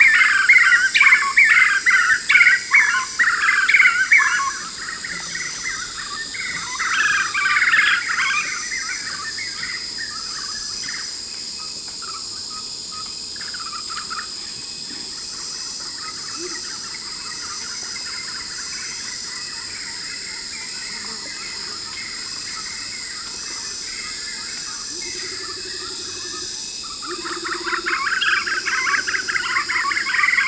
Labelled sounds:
White-fronted Nunbird (Monasa morphoeus)
- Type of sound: song